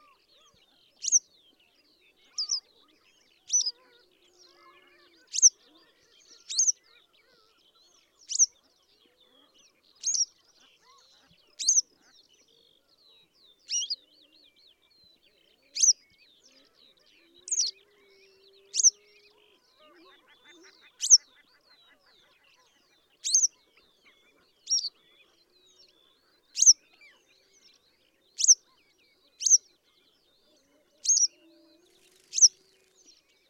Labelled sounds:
Western Yellow Wagtail (Motacilla flava)